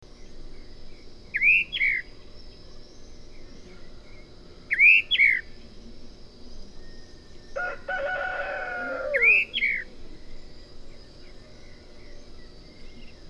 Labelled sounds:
Tropical Mockingbird (Mimus gilvus)
- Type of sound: song
- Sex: male
- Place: Barinitas, Bolivar, Barinas, Venezuela
- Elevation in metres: 1400
- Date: 2009-02-18 07:30